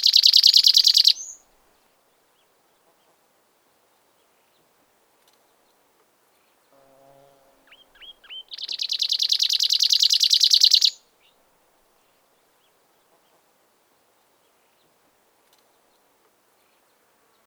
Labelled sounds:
Cinnamon Bracken Warbler (Bradypterus cinnamomeus)
- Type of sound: song